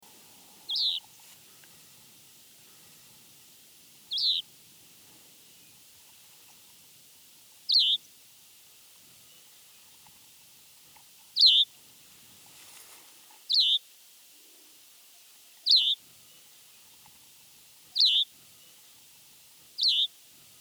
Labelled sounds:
Red-capped Lark (Calandrella cinerea)
- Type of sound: calling in flight, perhaps a display
- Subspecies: cinerea
- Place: Matatiele reserve highlands, Matatiele Local Municipality, Alfred Nzo, Eastern Cape, South Africa
- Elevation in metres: 2000
- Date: 2019-11-13 06:50
- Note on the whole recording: Not 100% certain of the ID, but some notes similar to those of XC306605, and none of the notes seem comparable to other species on XC